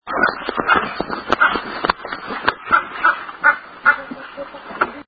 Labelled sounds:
Boat-billed Heron (Cochlearius cochlearius)
- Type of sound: call
- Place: Palo Verde National Park, Bagaces, Guanacaste, Costa Rica
- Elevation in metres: 10
- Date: 2008-12-10 08:30
- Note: aves anidando